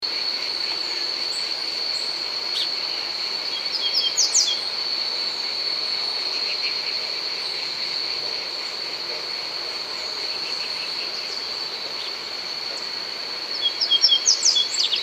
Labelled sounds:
Yellow-bellied Seedeater (Sporophila nigricollis)
- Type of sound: song
- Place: Ibagué, Tolima, Colombia
- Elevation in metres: 1200
- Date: 2016-09-16 08:40